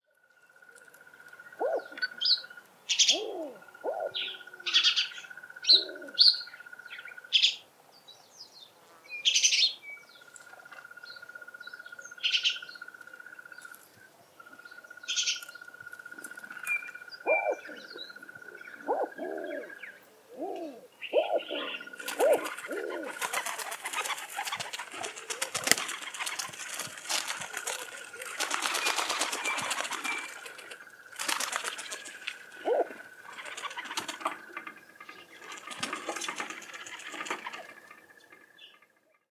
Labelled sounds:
Speckled Pigeon (Columba guinea)
- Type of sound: call
- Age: adult
- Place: City of Matlosana (near Klerksdorp), Southern DC, North West, South Africa
- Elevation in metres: 1400
- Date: 2021-04-16 07:30
- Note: Calling from entrance to reserve. Bird flies off and perches on pole which starts rattling